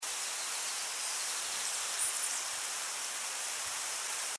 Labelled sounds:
Golden-bellied Starfrontlet (Coeligena bonapartei)
- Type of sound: call
- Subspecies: bonapartei
- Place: Reserva Iguaque (SFF), Villa de Leyva, Boyaca, Colombia
- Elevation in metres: 2850
- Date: 2002-06-25 18:00